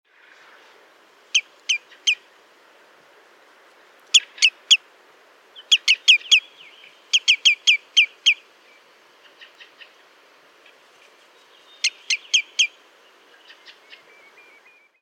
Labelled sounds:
Common Greenshank (Tringa nebularia)
- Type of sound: alarm call
- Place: Lierne, Trøndelag, Norway
- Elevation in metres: 340
- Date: 2020-05-21 23:20